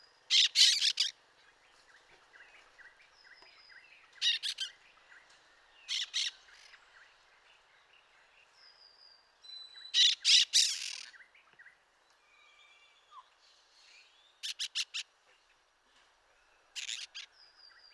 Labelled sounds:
Orange-fronted Parakeet (Eupsittula canicularis)
- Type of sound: song
- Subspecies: eburnirostrum
- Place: Ventanilla, Mazunte, Santa María Tonameca, Oaxaca, Mexico
- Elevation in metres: 60
- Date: 2021-01-11 07:00
- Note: widtronics mono amplified TAscam Dr05